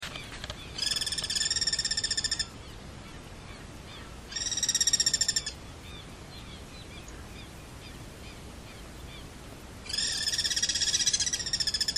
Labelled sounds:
Guira Cuckoo (Guira guira)
- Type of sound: call
- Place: Banhado do Maçarico region, Rio Grande, Rio Grande do Sul, Brazil
- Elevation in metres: 2
- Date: 2011-07-27 9:00
- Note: Group in tall shrubs amidst grasslands and wetlands